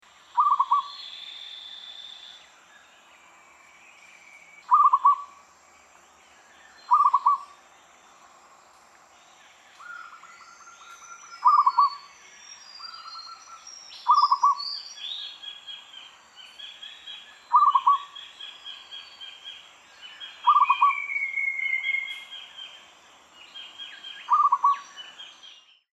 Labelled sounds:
Zebra Dove (Geopelia striata)
- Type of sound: song
- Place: Kuala Selangor, Selangor, Malaysia
- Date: 2014-06-08 09:30